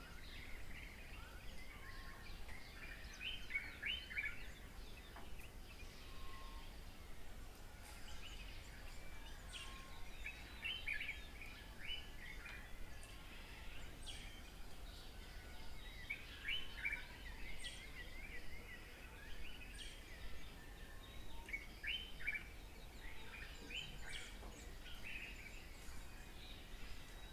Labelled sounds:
Common Bulbul (Pycnonotus barbatus)
- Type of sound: song
- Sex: male
- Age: adult
- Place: Mbam et Djerem National Park, WCS headquarters, Cameroon
- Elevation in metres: 850
- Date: 2019-03-13 06:00
- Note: Same male as XC530254, but 16 minutes later